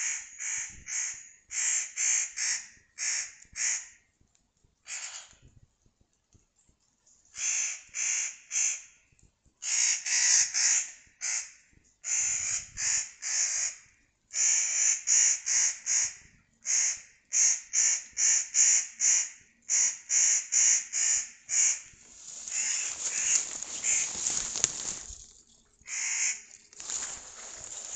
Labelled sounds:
Spotted Nutcracker (Nucifraga caryocatactes)